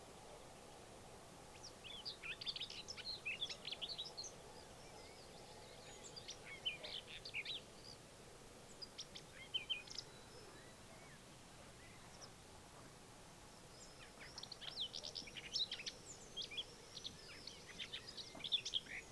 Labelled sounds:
Common Whitethroat (Curruca communis)